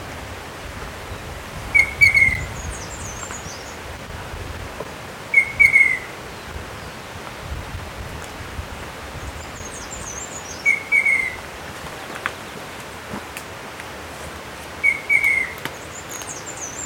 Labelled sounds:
Equatorial Antpitta (Grallaria saturata)
- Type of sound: song
- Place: Sayausi (near Culebrillas), Cuenca, Azuay, Ecuador
- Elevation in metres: 3200
- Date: 2022-11-11 10:00